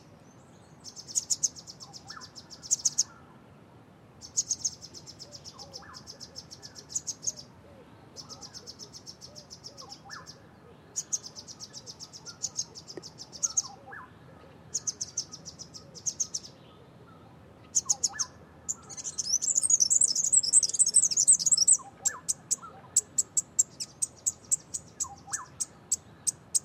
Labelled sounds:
Southern Double-collared Sunbird (Cinnyris chalybeus)